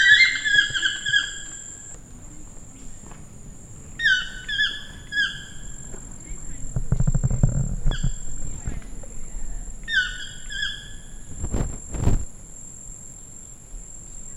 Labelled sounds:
Yellow-throated Toucan (Ramphastos ambiguus)
- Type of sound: song